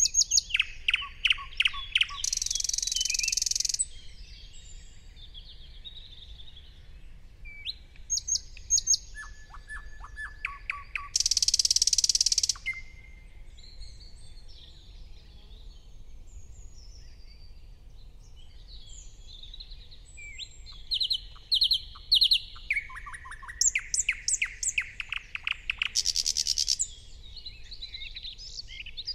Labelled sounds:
Thrush Nightingale (Luscinia luscinia)
- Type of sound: song